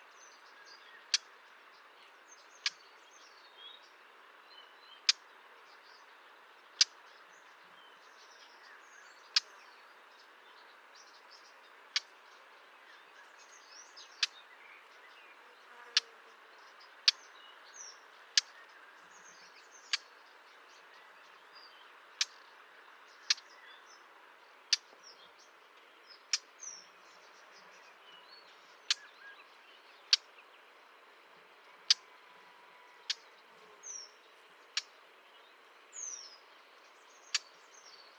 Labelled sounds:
Blyth's Reed Warbler (Acrocephalus dumetorum)
- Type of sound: call